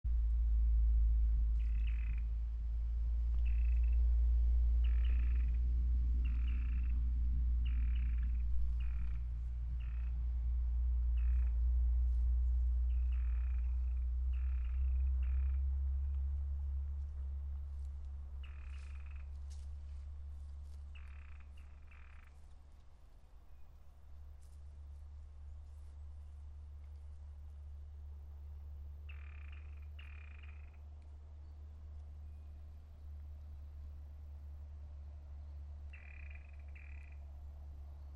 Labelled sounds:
Ochre-faced Tody-Flycatcher (Poecilotriccus plumbeiceps)
- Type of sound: call
- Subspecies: obscurus
- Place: Miguelito Pipeline Rd., Cochabamba dept., Bolivia
- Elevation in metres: 1700
- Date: 2016-09-12 14:30